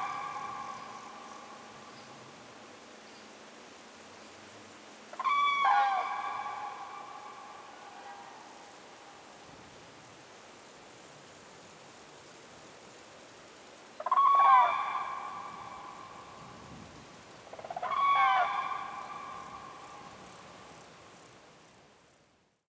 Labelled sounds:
Common Crane (Grus grus)
- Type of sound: flight call